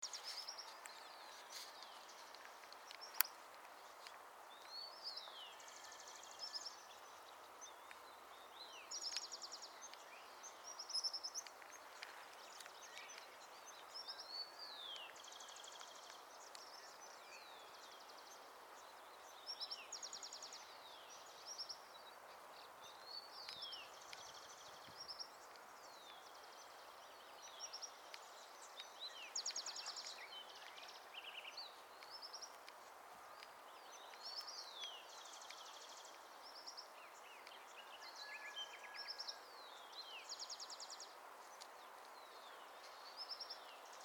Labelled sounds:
Tropical Kingbird (Tyrannus melancholicus)
- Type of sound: song
- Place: Cundinamarca, Bogotá D.C., Parque La Florida, Colombia
- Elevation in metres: 2500
- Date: 2016-05-04 08:40
- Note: Two birds singing and interacting in the canopy of a very tall tree adjacent to the Bogota River. Recording filtered